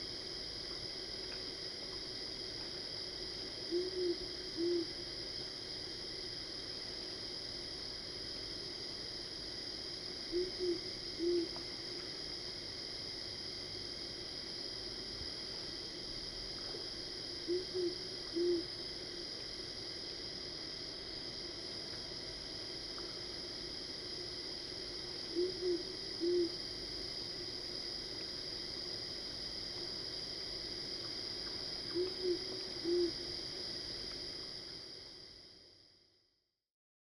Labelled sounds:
Rufous Owl (Ninox rufa)
- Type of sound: song